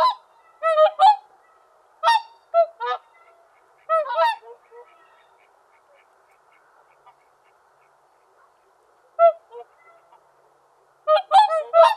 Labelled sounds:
Whooper Swan (Cygnus cygnus)
- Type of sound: call